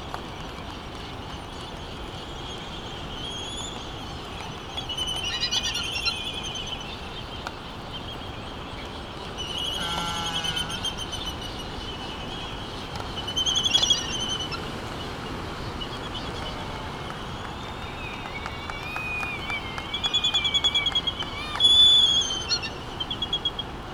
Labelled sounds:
Laysan Albatross (Phoebastria immutabilis)
- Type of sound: display